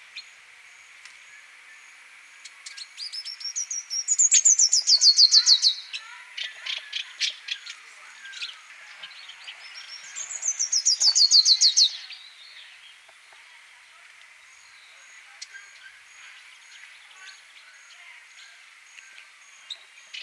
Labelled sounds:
Olive-bellied Sunbird (Cinnyris chloropygius)